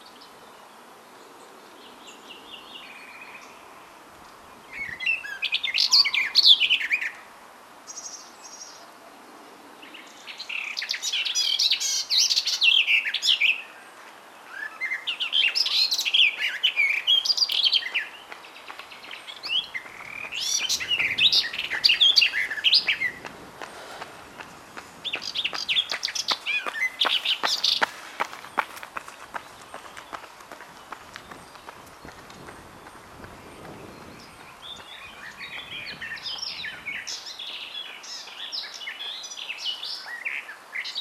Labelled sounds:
Garden Warbler (Sylvia borin)
- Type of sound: song